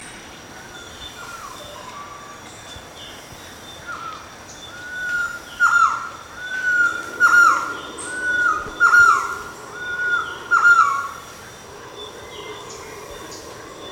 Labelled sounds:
White-tipped Quetzal (Pharomachrus fulgidus)
- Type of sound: song
- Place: Rancho Grande area, Aragua, Venezuela
- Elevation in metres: 1200
- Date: 1993-03-19
- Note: ID certainty 100%. (Archiv. tape 3 side B track 17 seq. B)